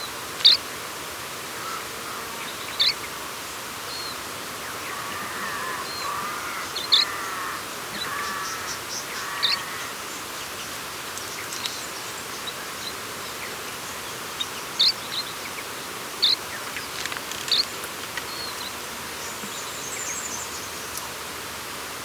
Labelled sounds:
Silvereye (Zosterops lateralis)
- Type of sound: call